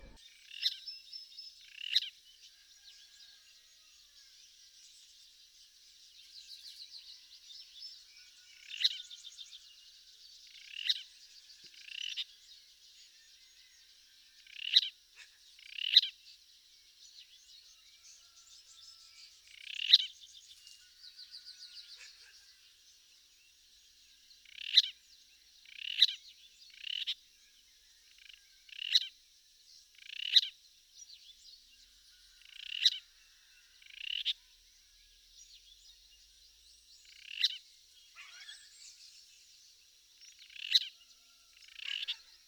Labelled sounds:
White-throated Flycatcher (Empidonax albigularis)
- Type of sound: song
- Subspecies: timidus
- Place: Erongarícuaro, Michoacán, Mexico
- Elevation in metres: 2000
- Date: 2020-07-11 08:00